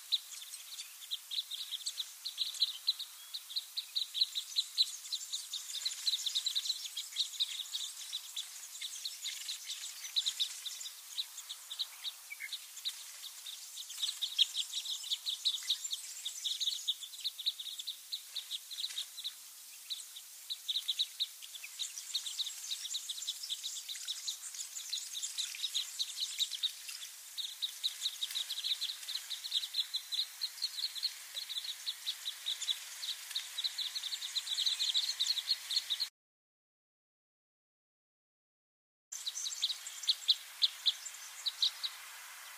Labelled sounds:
Red Crossbill (Loxia curvirostra)